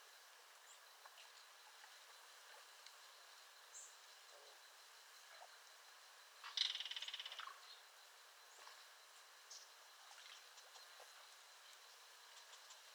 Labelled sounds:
Belted Kingfisher (Megaceryle alcyon)
- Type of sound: call